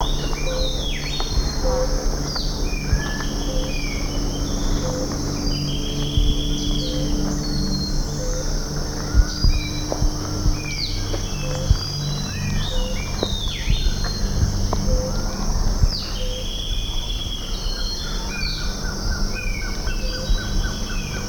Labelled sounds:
Blue Ground Dove (Claravis pretiosa)
- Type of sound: song
- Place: Carara NP, Puntarenas Prov., Costa Rica
- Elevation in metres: 260
- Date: 1996-03-04